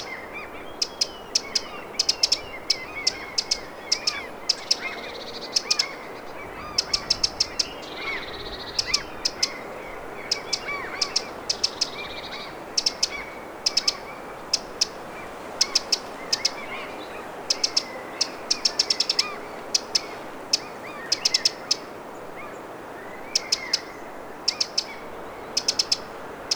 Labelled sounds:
Eurasian Wren (Troglodytes troglodytes)
- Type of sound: alarm call